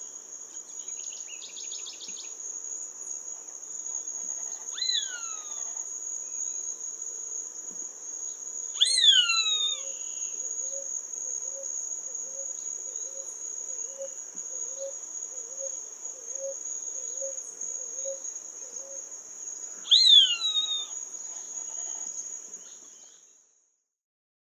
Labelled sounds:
Roadside Hawk (Rupornis magnirostris)